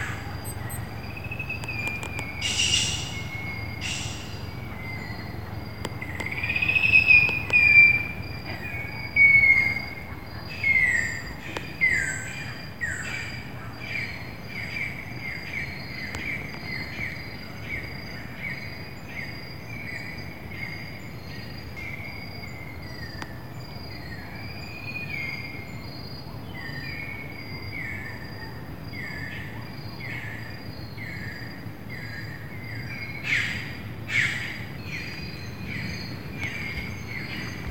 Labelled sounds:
Spotted Wood Kingfisher (Actenoides lindsayi)
- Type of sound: song